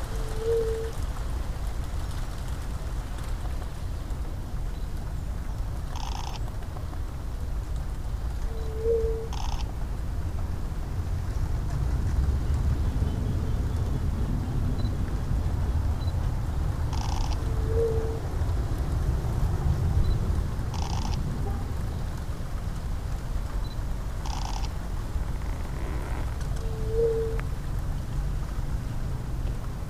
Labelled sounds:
White-tipped Dove (Leptotila verreauxi)
- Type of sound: song